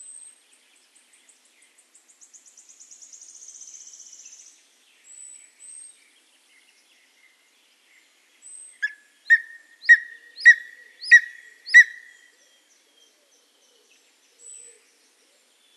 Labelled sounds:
Greater Spotted Eagle (Clanga clanga)
- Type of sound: call